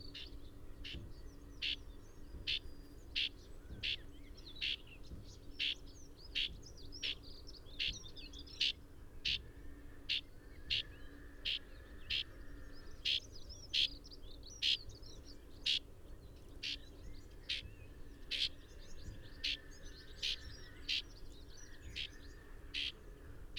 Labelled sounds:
Common Whitethroat (Curruca communis)
- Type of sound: call
- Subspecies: communis
- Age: adult
- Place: Ryedale District, (near Weaverthorpe), North Yorkshire, England, United Kingdom
- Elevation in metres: 100
- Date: 2020-07-11 07:29